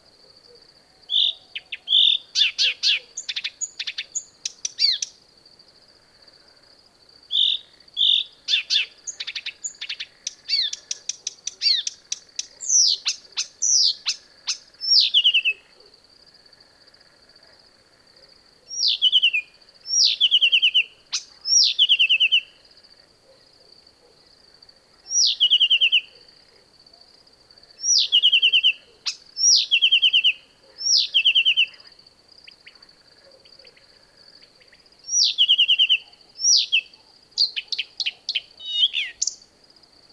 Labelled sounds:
Blyth's Reed Warbler (Acrocephalus dumetorum)
- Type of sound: song